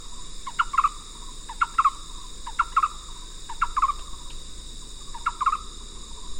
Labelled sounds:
Black-browed Barbet (Psilopogon oorti)
- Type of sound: song
- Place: Sumatra, Kabupaten Nagan Raya, Aceh, Indonesia
- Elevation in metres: 1100
- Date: 2019-07-13 16:30